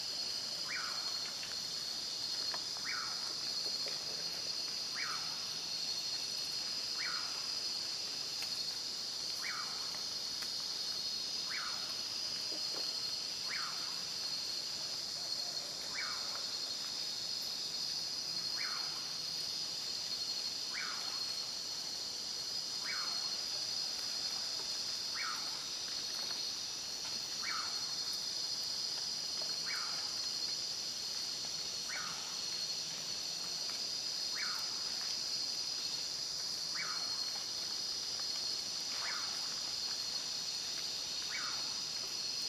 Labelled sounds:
Pauraque (Nyctidromus albicollis)
- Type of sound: song
- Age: adult
- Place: Condomínio Mansões do Araguaia - Nova Crixás, Goiás, Brazil
- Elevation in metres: 240
- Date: 2023-10-14 5:03
- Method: in the hand